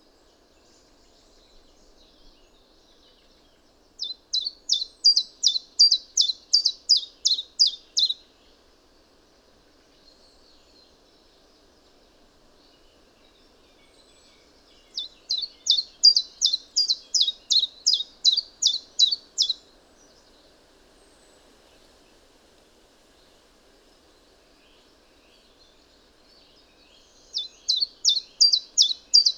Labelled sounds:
Common Chiffchaff (Phylloscopus collybita)
- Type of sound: song